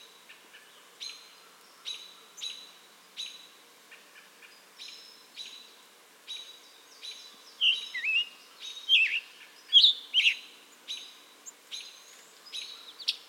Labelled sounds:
Scarlet Tanager (Piranga olivacea)